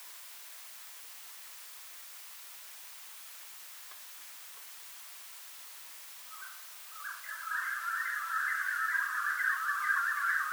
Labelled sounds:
Chestnut Wood Quail (Odontophorus hyperythrus)
- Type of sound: song